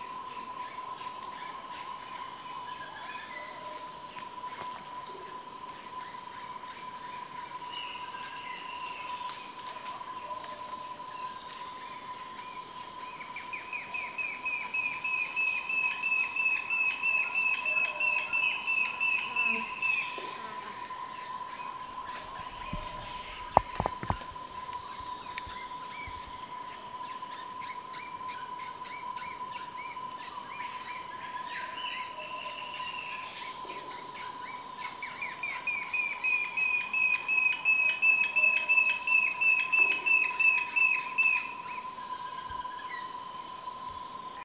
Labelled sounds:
Blue-necked Jacamar (Galbula cyanicollis)
- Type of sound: song